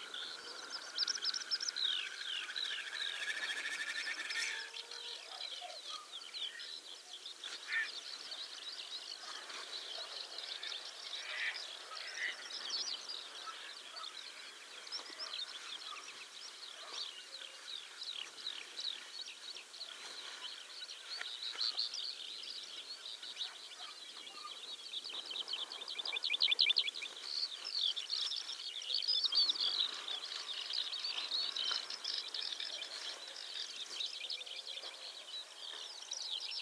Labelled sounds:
Swinhoe's Snipe (Gallinago megala)